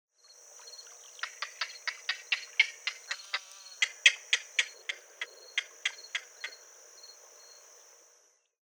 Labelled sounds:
Green Heron (Butorides virescens)
- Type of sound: flight call
- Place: Biolab Road, Canaveral National Seashore, Brevard County, Florida, United States
- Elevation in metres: 0
- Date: 2013-09-15 07:29
- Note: disturbed by me walking by